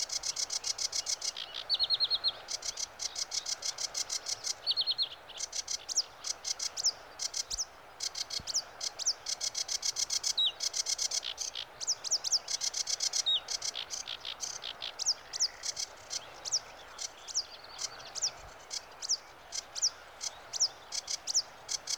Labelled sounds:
Sedge Warbler (Acrocephalus schoenobaenus)
- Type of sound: song